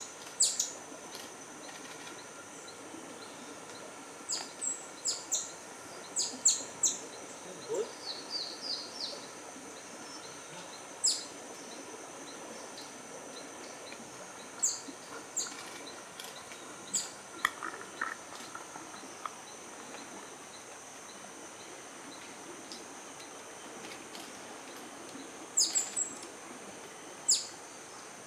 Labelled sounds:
Fiery Topaz (Topaza pyra)
- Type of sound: call
- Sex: male
- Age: adult
- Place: Manacapuru, Amazonas, Brazil
- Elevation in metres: 40
- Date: 2019-08-13 07:00